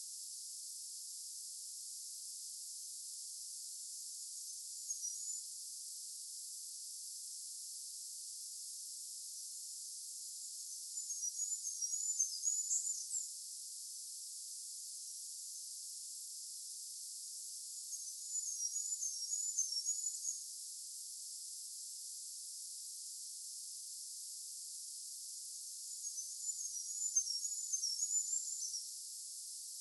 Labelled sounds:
Goldcrest (Regulus regulus)